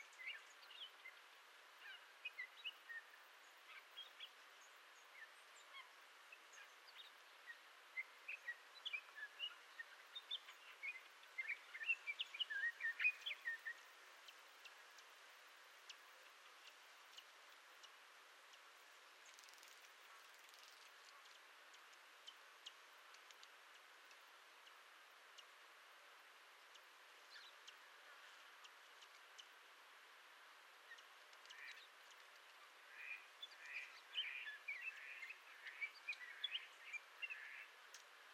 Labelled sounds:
Scott's Oriole (Icterus parisorum)
- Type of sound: subsong